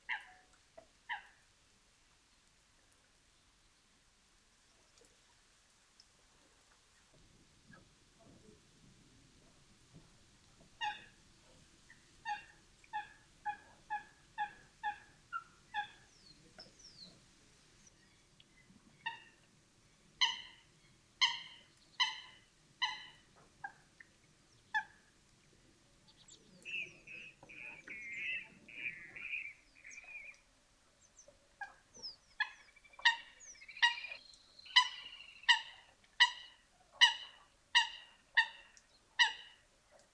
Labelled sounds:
Eurasian Coot (Fulica atra)
- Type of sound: call